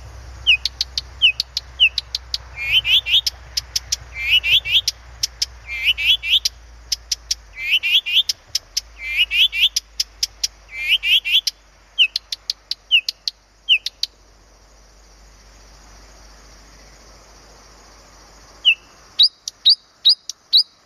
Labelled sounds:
Blyth's Reed Warbler (Acrocephalus dumetorum)